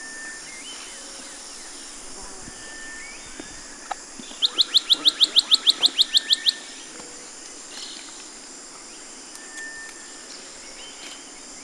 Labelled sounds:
Pale-eyed Blackbird (Agelasticus xanthophthalmus)
- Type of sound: song
- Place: Machu Huasi Lake, Alto Madre de Dios, Peru
- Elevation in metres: 500
- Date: 2012-10-24 09:44